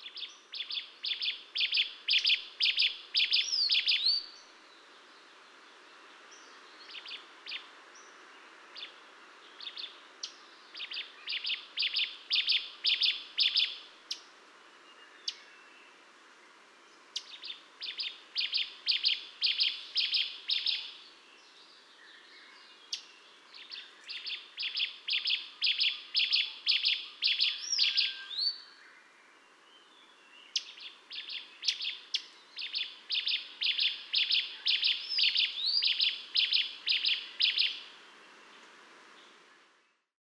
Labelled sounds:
Evergreen Forest Warbler (Bradypterus lopezi)
- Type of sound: song